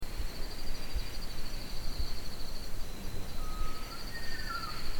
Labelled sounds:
Brown Fish Owl (Ketupa zeylonensis)
- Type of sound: call
- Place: Met shindi, Maharashtra, India
- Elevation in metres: 750
- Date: 2013-05-21 21:30